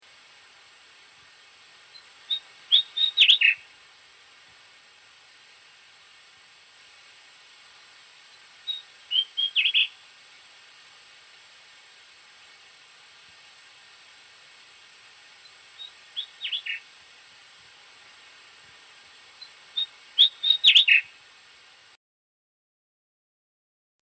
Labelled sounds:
Grey-bellied Tesia (Tesia cyaniventer)
- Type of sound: song
- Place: Tam Dao, Vietnam